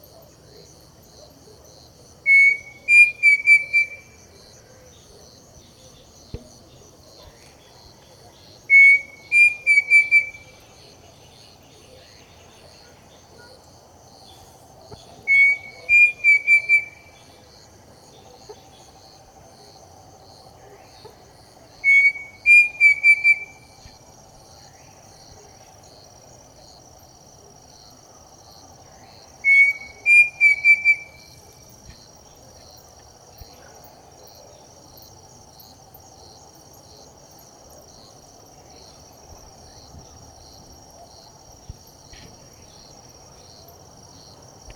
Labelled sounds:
Pavonine Cuckoo (Dromococcyx pavoninus)
- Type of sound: song